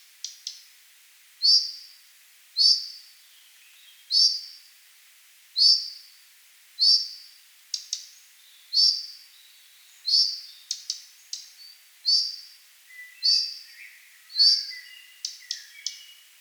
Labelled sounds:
Semicollared Flycatcher (Ficedula semitorquata)